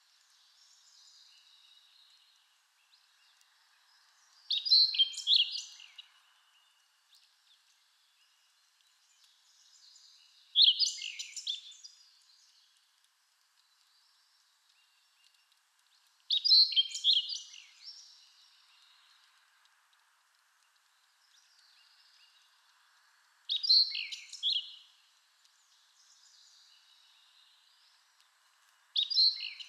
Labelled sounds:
Orange-billed Nightingale-Thrush (Catharus aurantiirostris)
- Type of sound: song